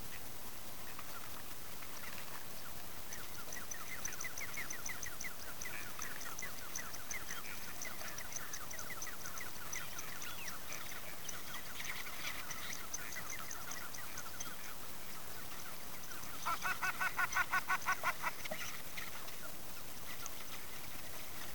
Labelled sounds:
Common Shelduck (Tadorna tadorna)
- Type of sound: call, flight call
- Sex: male
- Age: adult
- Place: Tacumshin Lake (East End), County Wexford, Ireland
- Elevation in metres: 0
- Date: 2024-04-20 00:30
- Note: Wingbeats and calling